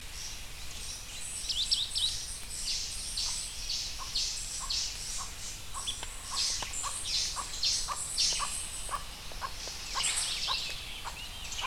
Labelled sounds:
Emerald Toucanet (Aulacorhynchus prasinus)